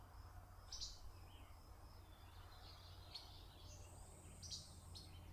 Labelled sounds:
Least Flycatcher (Empidonax minimus)
- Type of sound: song
- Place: Sherburne NWR, Sherburne, Minnesota, United States
- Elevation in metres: 300
- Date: 2020-07-04 06:30